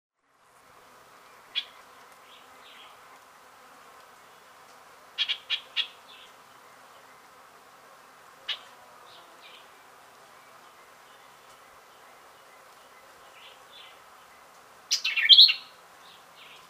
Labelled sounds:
White-eyed Vireo (Vireo griseus)
- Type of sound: call, song
- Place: National Key Deer Refuge, No Name Key, Monroe Co., Florida, United States
- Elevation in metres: 0
- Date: 2014-05-23 11:30
- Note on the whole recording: one bird singing with a few calls